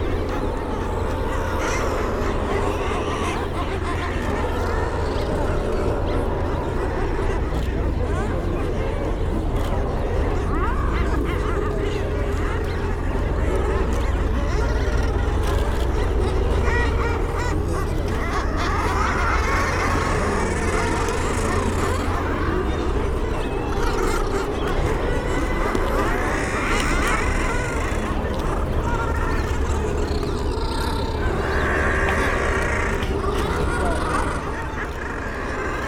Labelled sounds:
Common Murre (Uria aalge)